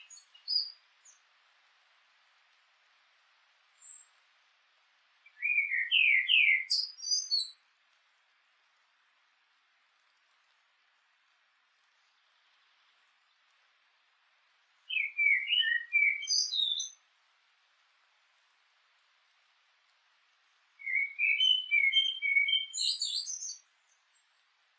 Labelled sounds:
Common Blackbird (Turdus merula)
- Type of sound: song